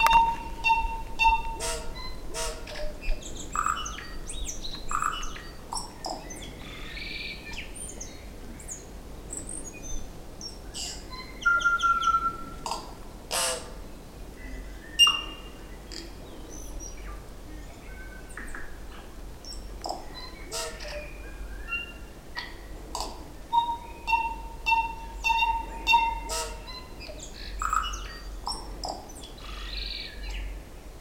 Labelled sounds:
Tui (Prosthemadera novaeseelandiae)
- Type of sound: song
- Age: adult
- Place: Moana, Grey District, West Coast, New Zealand
- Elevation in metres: 90
- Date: 2014-06-05 14:00
- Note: Tui. Nelson Lakes district in the South Island of New Zealand. Local dialect variant